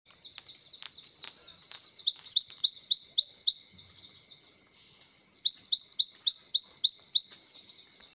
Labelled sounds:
Ashy Prinia (Prinia socialis)
- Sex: male
- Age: adult
- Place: Asurle, Kolhapur, Maharashtra, India
- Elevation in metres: 550
- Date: 2022-07-03 07:30
- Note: A pair observed, male perched on cable and made wing-flapping sound and then calling, maybe for partner